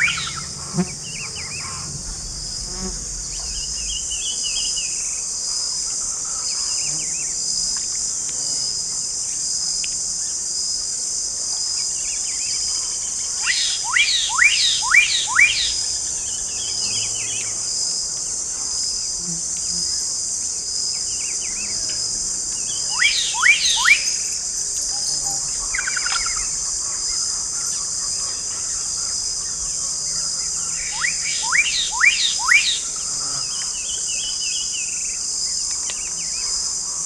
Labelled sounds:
Black-capped Donacobius (Donacobius atricapilla)
- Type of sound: song